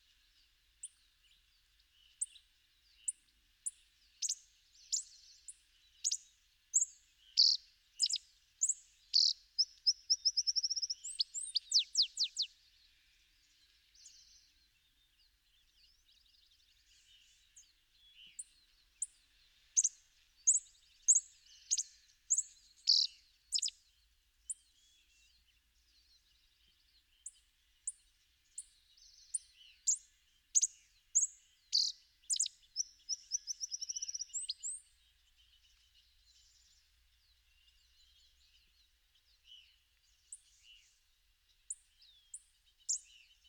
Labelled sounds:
Botteri's Sparrow (Peucaea botterii)
- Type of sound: song